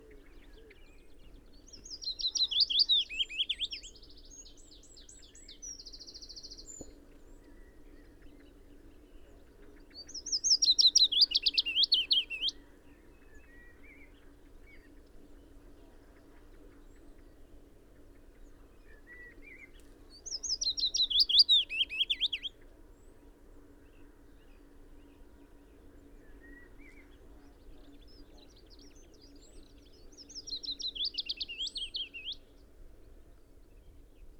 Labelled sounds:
Willow Warbler (Phylloscopus trochilus)
- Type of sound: song
- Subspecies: trochilus
- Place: Ryedale District, (near Helperthorpe), North Yorkshire, England, United Kingdom
- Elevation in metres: 90
- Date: 2020-05-12 07:11